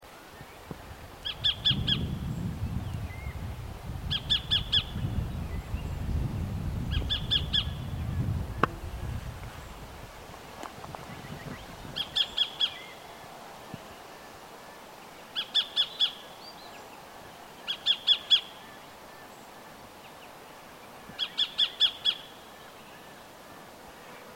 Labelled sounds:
Sacred Kingfisher (Todiramphus sanctus)
- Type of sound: song
- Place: Stirling Range National Park, Western Australia, Australia
- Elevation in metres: 300
- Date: 2012-10-24 09:00